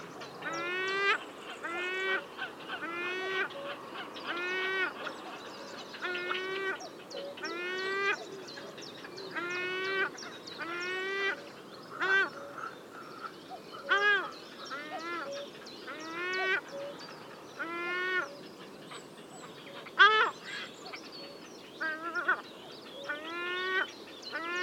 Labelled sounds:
Lesser Black-backed Gull (Larus fuscus)
- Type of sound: call